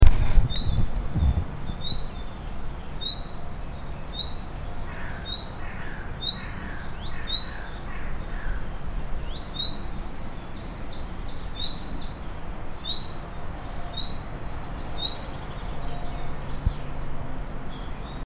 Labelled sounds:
Common Chaffinch (Fringilla coelebs)
- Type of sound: aberrant, rain call, song
- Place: Gemeinde Schlins (near Schlins), Feldkirch, Vorarlberg, Austria
- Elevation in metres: 550
- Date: 2014-04-08
- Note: unfortunately the bird was undetectable in the canopy Great Tit or Chaffinch? Imitation? Thanks for Your comments! PS: the higher pitched call is remarkable, see also XC553206, not the same but